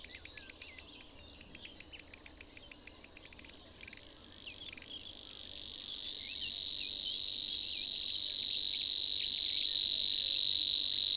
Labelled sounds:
Savi's Warbler (Locustella luscinioides)
- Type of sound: song
- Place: Saint-Vigor-d'Ymonville, Seine-Maritime, Normandie, France
- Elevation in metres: 0
- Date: 2019-04-22 07:00